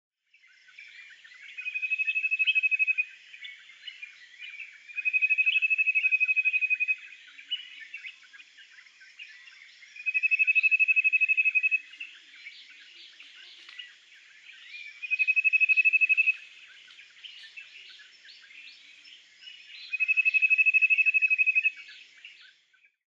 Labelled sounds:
Little Bronze Cuckoo (Chrysococcyx minutillus)